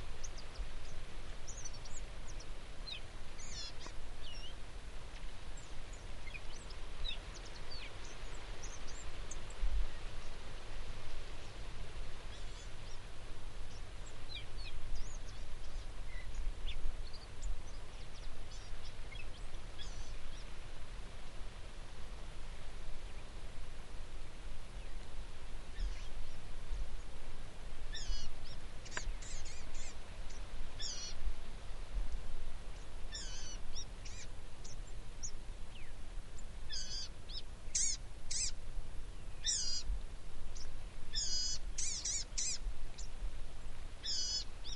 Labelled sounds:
Blue-grey Gnatcatcher (Polioptila caerulea)
- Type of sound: song